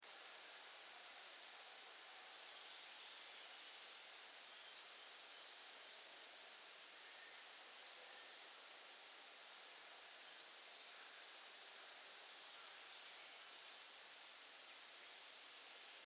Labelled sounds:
Short-toed Treecreeper (Certhia brachydactyla)
- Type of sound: call, song
- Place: Dwingelderveld, Drenthe, Netherlands
- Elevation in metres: 5
- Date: 2009-03-24